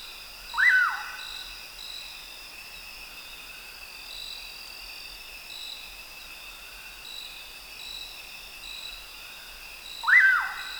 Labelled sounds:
Pauraque (Nyctidromus albicollis)
- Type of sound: song